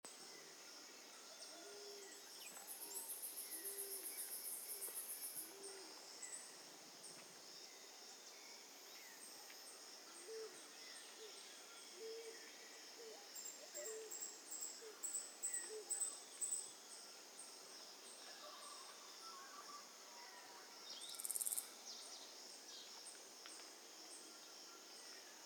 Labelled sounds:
Scaled Pigeon (Patagioenas speciosa)
- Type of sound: song
- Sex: male
- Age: adult
- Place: below Sadiri Lodge, Bolivia
- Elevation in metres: 500
- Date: 2023-11-07 06:46
- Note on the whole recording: not seen (species seen periodically in the area); more than one bird singing